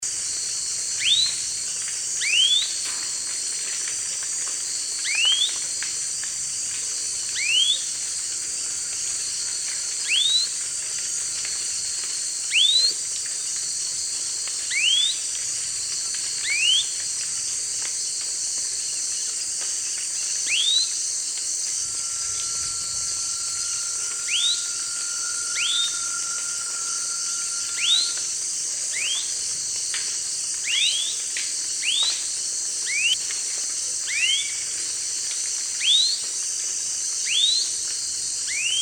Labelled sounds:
Long-tailed Tyrant (Colonia colonus)
- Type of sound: call
- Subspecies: colonus
- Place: Cristalino Jungle Lodge, MT, Brazil
- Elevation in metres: 260
- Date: 2003-11-27 09:10